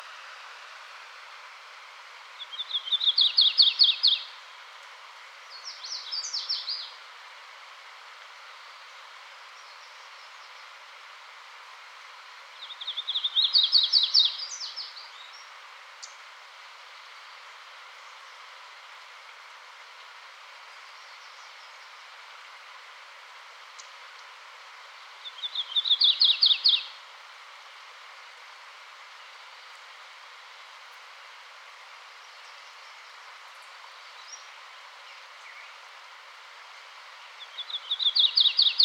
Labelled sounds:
Painted Whitestart (Myioborus pictus)
- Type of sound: song
- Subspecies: pictus
- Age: adult
- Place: San Simon, Cochise County, Arizona, United States
- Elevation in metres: 1500
- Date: 2020-06-13 12:03